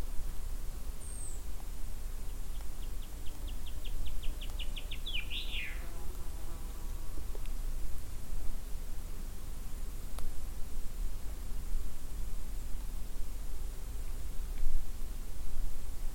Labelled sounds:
Tenerife Blue Chaffinch (Fringilla teydea)
- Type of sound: call, song
- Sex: male
- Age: adult
- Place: Ramón Caminero recreational area (La Orotava), Tenerife, Canary Islands, Spain
- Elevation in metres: 1600
- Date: 2022-07-14 10:00
- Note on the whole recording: There was a male singing and at least 2-3 other birds around, calling from time to time